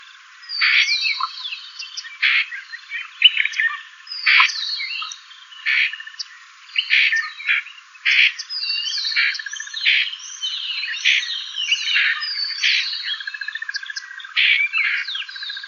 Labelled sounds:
Common Whitethroat (Curruca communis)
- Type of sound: alarm call
- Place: Klerksdorp, Southern DC, North West, South Africa
- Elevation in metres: 1400
- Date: 2018-12-27 05:30
- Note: Amongst scattered thorn trees